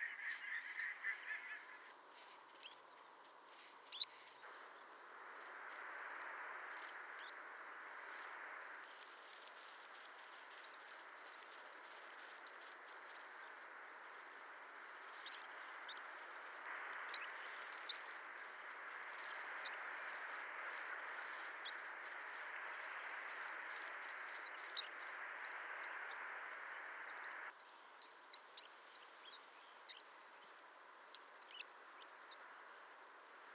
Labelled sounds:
European Rock Pipit (Anthus petrosus)
- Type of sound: flight call